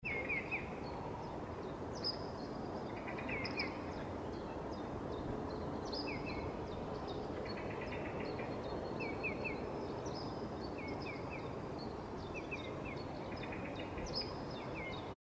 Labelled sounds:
Common Greenshank (Tringa nebularia)
- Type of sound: call
- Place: Gmina Pszczyna (near Pszczyna), pszczyński, śląskie, Poland
- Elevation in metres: 240
- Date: 2017-07-10 07:00
- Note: Habitats: mixed forests with old trees, rushes, fields and ponds